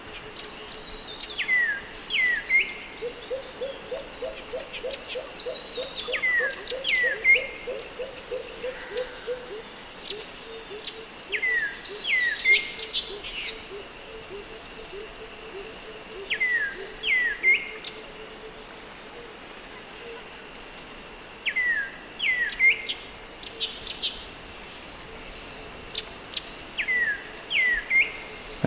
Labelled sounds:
African Emerald Cuckoo (Chrysococcyx cupreus)
- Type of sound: song
- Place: Abrufo forest, Ghana
- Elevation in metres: 190
- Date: 2018-02-06 09:00